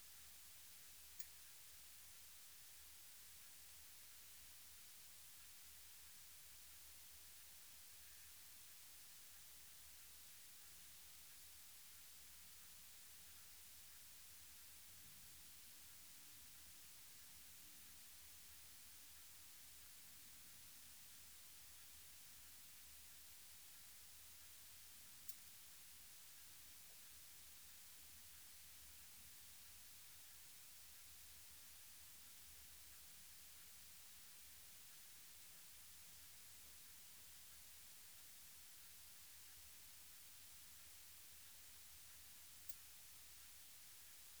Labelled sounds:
Werner's Bright Bush-cricket (Poecilimon werneri)
- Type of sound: ? calling song
- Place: Aitolia-Akarnania (Central Greece), near Agrinion, 24 v 2015, coll. K.-G. Heller, location:, Greece
- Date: 2015-05-28